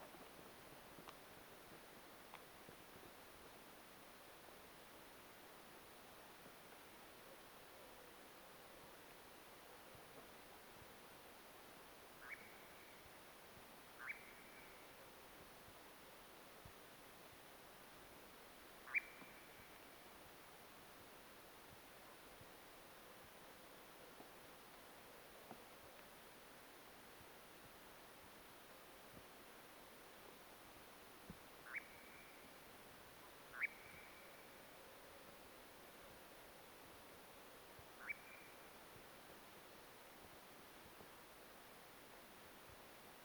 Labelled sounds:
European Nightjar (Caprimulgus europaeus)
- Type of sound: call, flight call
- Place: Gmina Trzebinia (near Trzebinia), Chrzanów County, Lesser Poland Voivodeship, Poland
- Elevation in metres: 320
- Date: 2022-05-07 21:30